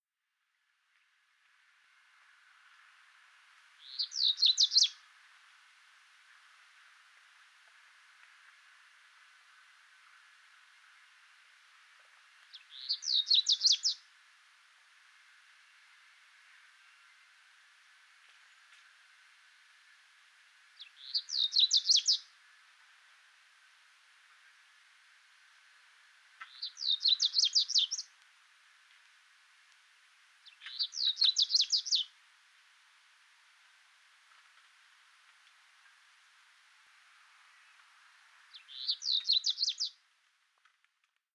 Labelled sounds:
Striolated Bunting (Emberiza striolata)
- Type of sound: song
- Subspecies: striolata
- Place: Ar Rawdah, Ad Dakhiliyah ‍Governorate, Oman
- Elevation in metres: 700
- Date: 2019-02-18 10:48